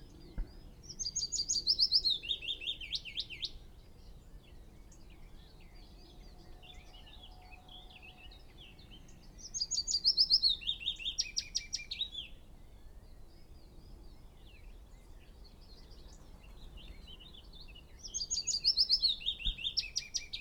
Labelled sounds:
Willow Warbler (Phylloscopus trochilus)
- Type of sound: song